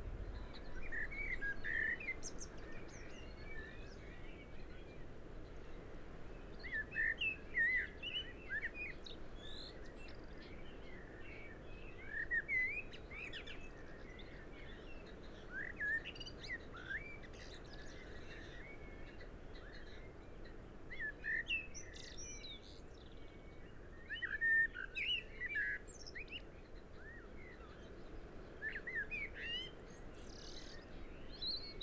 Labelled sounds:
Common Blackbird (Turdus merula)
- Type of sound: song